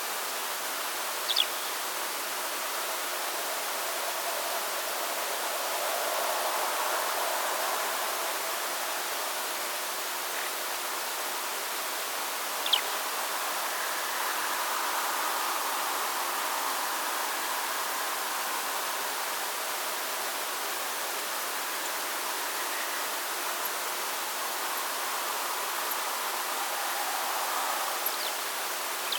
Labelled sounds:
Eurasian Skylark (Alauda arvensis)
- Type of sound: nocturnal flight call